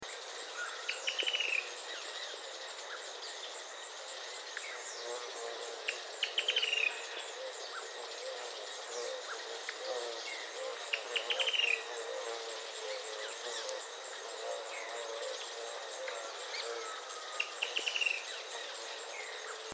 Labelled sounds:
Pearly-vented Tody-Tyrant (Hemitriccus margaritaceiventer)
- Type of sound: song
- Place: C. P. Limón, Bellavista, San Martin, Peru
- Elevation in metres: 280
- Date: 2013-09-19 15:06